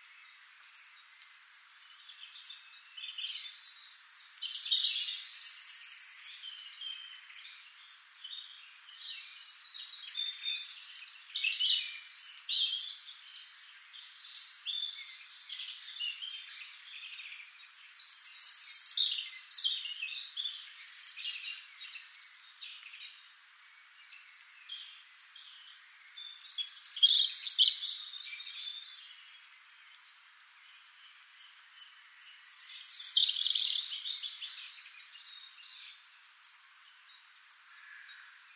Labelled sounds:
European Robin (Erithacus rubecula)